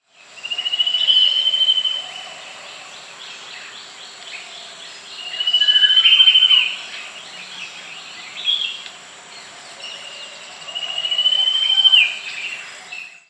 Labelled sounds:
Common Iora (Aegithina tiphia)
- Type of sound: song
- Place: Chitwan (near Ratnanagar), Narayani, Central Region, Nepal
- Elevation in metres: 190
- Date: 2012-03-29 16:00
- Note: Trilling